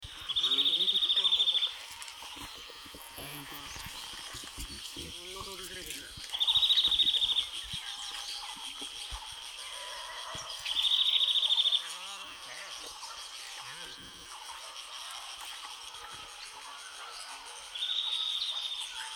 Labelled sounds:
Chestnut-bellied Nuthatch (Sitta cinnamoventris)
- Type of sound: song
- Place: Bhimtal, Nainital, Uttarakhand, India
- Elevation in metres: 1500
- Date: 2016-04-03 07:36